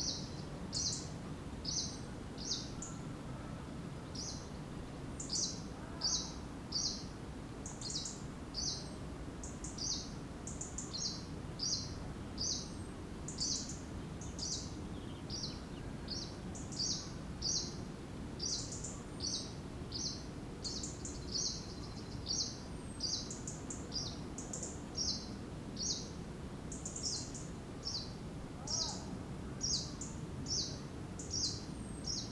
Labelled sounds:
Greenish Warbler (Phylloscopus trochiloides)
- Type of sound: call